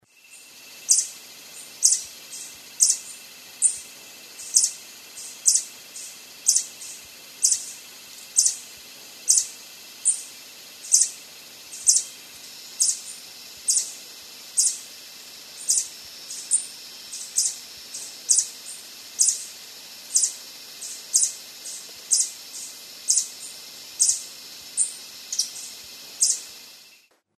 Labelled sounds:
Violet Sabrewing (Campylopterus hemileucurus)
- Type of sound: Call
- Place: Esperanza Verde, Nicaragua
- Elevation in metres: 1200
- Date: 2005-10-15 17:00
- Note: Bird seen clearly by trail